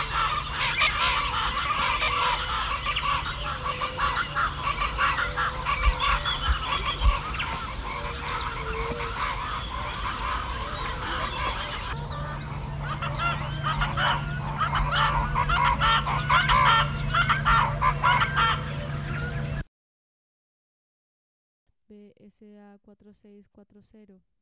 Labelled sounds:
Chestnut-winged Chachalaca (Ortalis garrula)
- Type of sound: song